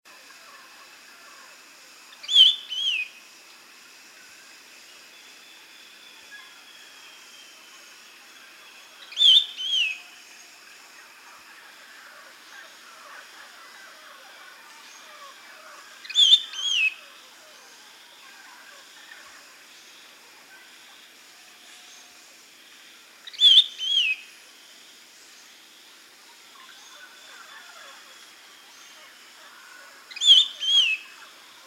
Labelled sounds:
Ringed Antpipit (Corythopis torquatus)
- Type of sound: song
- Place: Parque Estadual Chandless, Santa Rosa do Purus, Acre, Brazil
- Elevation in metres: 270
- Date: 2008-08-09 8:30
- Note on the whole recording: DCB 632-2